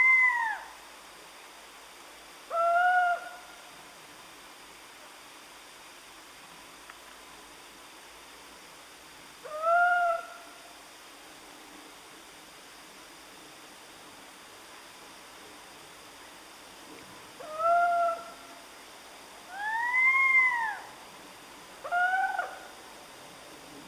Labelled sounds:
Mottled Owl (Strix virgata)